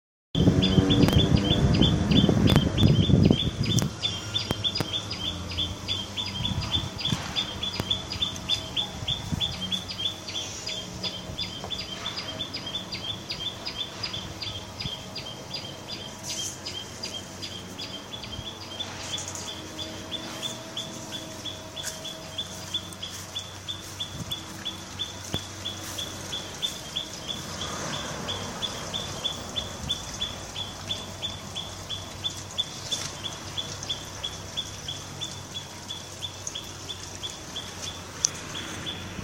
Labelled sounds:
Common Tailorbird (Orthotomus sutorius)
- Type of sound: call, drumming, song
- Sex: male
- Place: Selangor (near Petaling Jaya), Selangor, Malaysia
- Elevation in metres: 40
- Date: 2013-05-05 10:00
- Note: The recording date and time are very approximate as I only found this when tidying up my hard disk drive